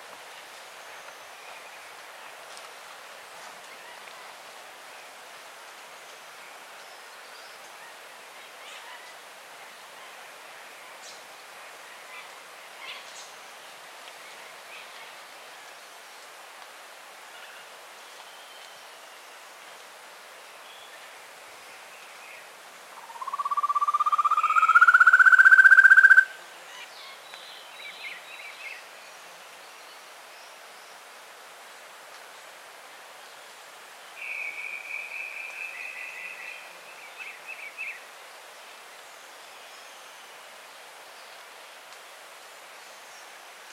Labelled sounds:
Rufous-tailed Antthrush (Chamaeza ruficauda)
- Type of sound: song